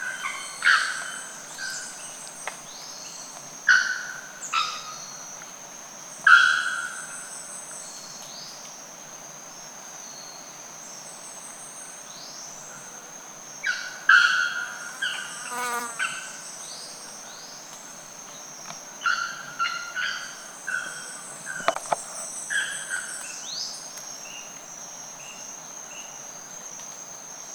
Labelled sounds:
Bare-throated Bellbird (Procnias nudicollis)
- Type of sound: song